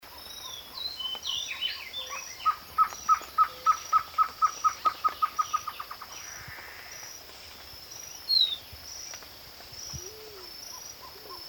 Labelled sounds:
Great Antshrike (Taraba major)
- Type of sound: call, song
- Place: Cockscomb Basin Jaguar Preserve, Dangriga Prov., Belize
- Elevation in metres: 70
- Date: 1994-03-15
- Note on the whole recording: First song, then two call types (chatter, and rising whine)